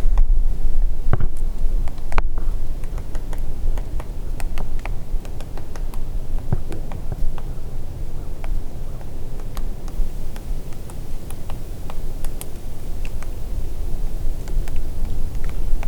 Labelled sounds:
Hairy Woodpecker (Leuconotopicus villosus)
- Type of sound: call